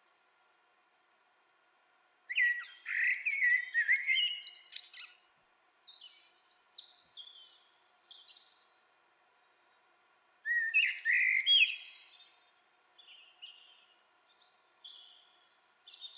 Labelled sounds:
Common Blackbird (Turdus merula)
- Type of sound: dawn song